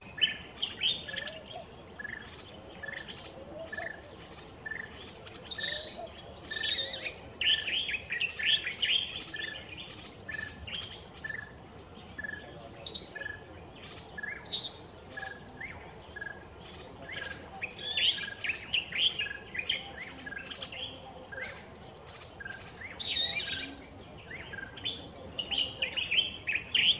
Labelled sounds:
Senegal Parrot (Poicephalus senegalus)
- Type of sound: call
- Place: Lagune de Somone (Guéréo), Thiès, Senegal
- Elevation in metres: 0
- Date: 2022-10-30 07:40